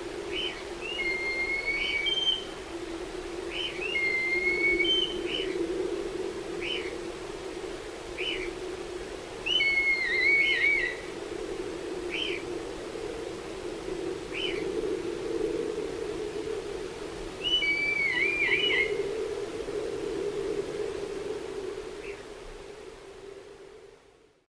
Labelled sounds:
Red Kite (Milvus milvus)
- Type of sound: call